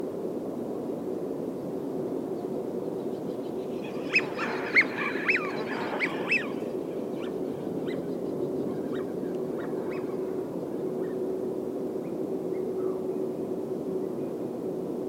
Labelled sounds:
Eurasian Wigeon (Mareca penelope)
- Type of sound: call, flight call
- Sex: male
- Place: Goeree-Overflakkee (near Ooltgensplaat), Goeree-Overflakkee, Zuid-Holland, Netherlands
- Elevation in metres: 0
- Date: 2021-02-12 00:01